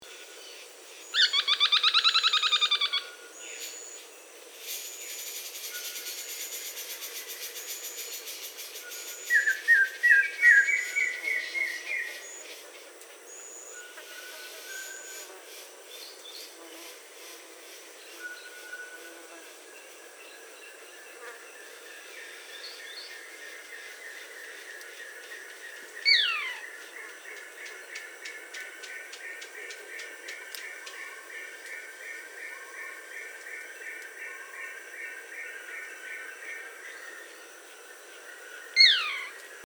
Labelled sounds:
Rufous Twistwing (Cnipodectes superrufus)
- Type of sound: call
- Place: Oceania, Madre de Dios, Peru
- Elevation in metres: 250
- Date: 2009-10-30 10:00
- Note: 'Long' call, heard only rarely from this individual, though more often from the one represented in XC40223